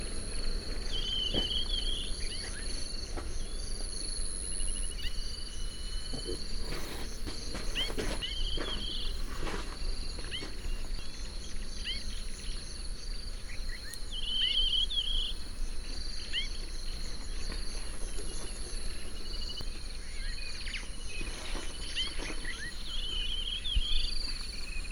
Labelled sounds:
Grey Tit-Flycatcher (Myioparus plumbeus)
- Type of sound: song
- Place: Lake Mburo National Park, Kiruhura, Western Region, Uganda
- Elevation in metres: 1300
- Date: 2020-03-01 11:00